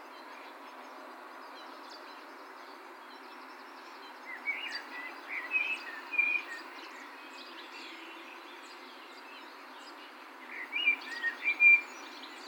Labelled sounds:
Common Blackbird (Turdus merula)